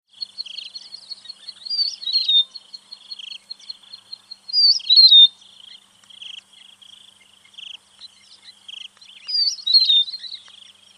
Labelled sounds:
Rufous-naped Lark (Mirafra africana)
- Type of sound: song
- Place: Sandveld, South Africa
- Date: 2006-12-20